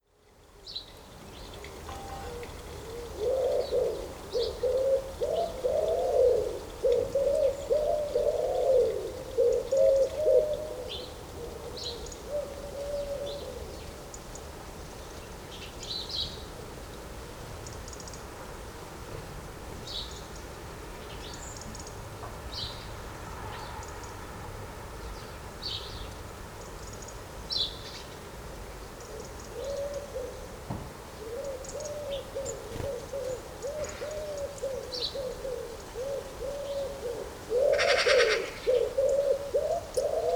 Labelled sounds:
Common Wood Pigeon (Columba palumbus)
- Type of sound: song
- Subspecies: palumbus
- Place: Ballan-Miré, Indre-et-Loire, Centre, France
- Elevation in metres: 90
- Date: 2014-12-25 11:00
- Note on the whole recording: Singing in a suburban garden